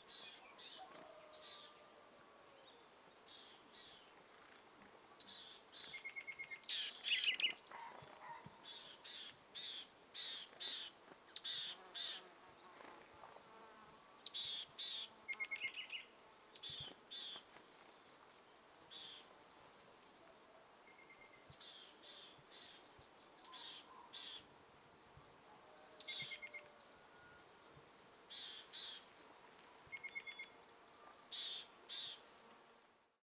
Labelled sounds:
Willow Tit (Poecile montanus)